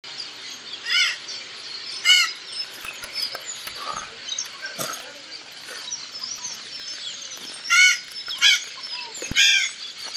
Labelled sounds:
Red-shouldered Macaw (Diopsittaca nobilis)
- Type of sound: song
- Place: Fundação Bradesco, Formoso do Araguaia, Tocantins, Brazil
- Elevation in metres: 200
- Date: 2018-10-28 5:58